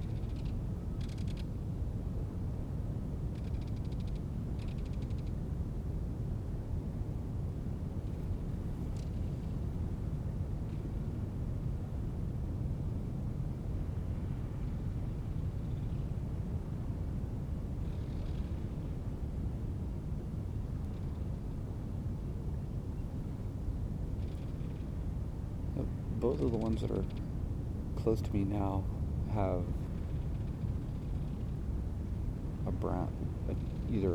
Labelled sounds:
Belted Kingfisher (Megaceryle alcyon)